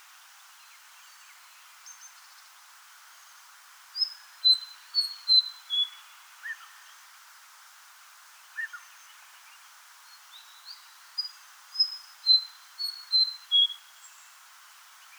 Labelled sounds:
White-throated Fantail (Rhipidura albicollis)
- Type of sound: song